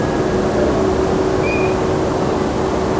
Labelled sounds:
European Golden Plover (Pluvialis apricaria)
- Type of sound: nocturnal flight call
- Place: Massena (near Villeneuve-d'Ascq), Nord, Hauts-de-France, France
- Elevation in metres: 30
- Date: 2022-03-29 00:59